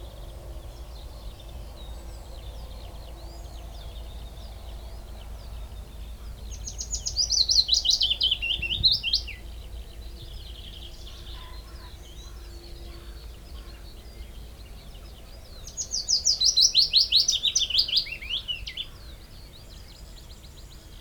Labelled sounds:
Willow Warbler (Phylloscopus trochilus)
- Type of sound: song